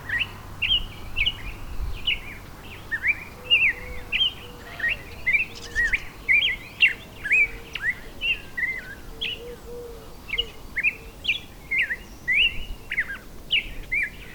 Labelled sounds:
Black-headed Grosbeak (Pheucticus melanocephalus)
- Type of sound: song
- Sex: male
- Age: adult
- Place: Klamath Marsh NWR Headquarters, Chiloquin, Klamath County, Oregon, United States
- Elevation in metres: 1400
- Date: 2021-05-30 15:09